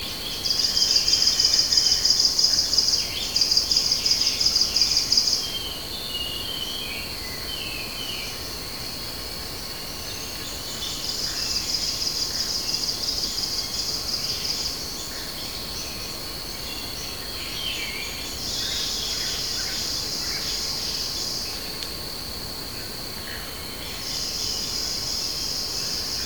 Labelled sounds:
Chapin's Apalis (Apalis chapini)
- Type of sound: song
- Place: Nyumbanitu, Udzungwa Mts, Iringa Region, Tanzania
- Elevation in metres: 1700
- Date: 1992-03-22 06:20
- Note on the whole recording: Also a weak Apalis thoracica can be heard towards the very end